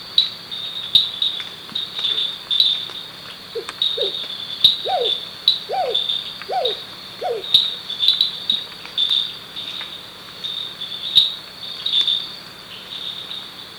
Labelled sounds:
Mottled Owl (Strix virgata)